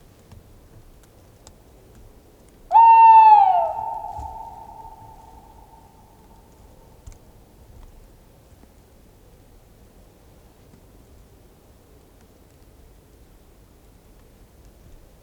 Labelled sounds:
Tawny Owl (Strix aluco)
- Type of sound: song
- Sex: male
- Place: Gmina Konarzyny (near Babilon), Chojnice County, Pomeranian Voivodeship, Poland
- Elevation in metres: 140
- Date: 2022-03-29 22:00
- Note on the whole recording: recording not modified.Zoom f6, Rode NT 1A Stereo Pair(ORTF)